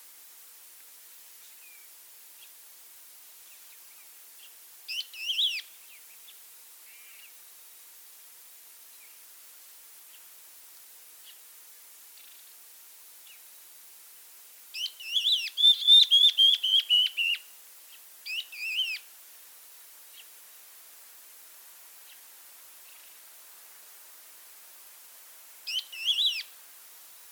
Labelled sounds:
Stripe-backed Antbird (Myrmorchilus strigilatus)
- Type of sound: song